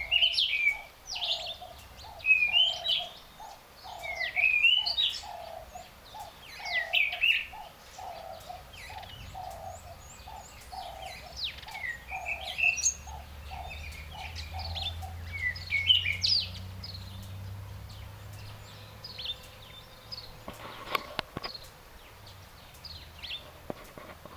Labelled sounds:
Cape Robin-Chat (Cossypha caffra)
- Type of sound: song